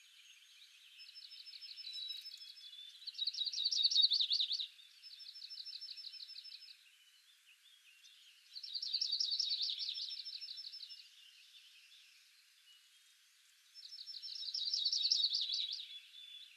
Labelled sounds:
Audubon's Warbler (Setophaga auduboni)
- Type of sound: song